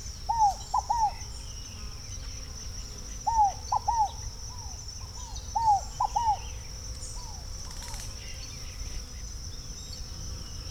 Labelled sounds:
Scaled Dove (Columbina squammata)
- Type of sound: song